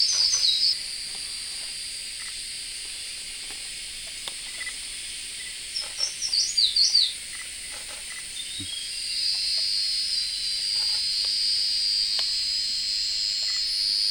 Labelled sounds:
Limestone Leaf Warbler (Phylloscopus calciatilis)
- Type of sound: song
- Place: Nonggang Natural Reserve, Guangxi, China
- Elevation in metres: 240
- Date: 2017-05-05 15:30